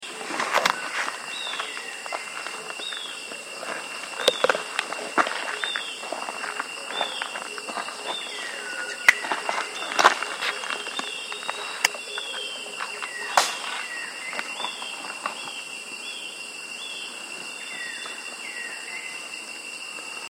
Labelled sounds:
Yellow-footed Honeyguide (Melignomon eisentrauti)
- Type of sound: song
- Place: Bobiri Butterfly Reserve, Ghana
- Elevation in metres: 220
- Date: 2014-03-07 11:00
- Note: Poor but rare recording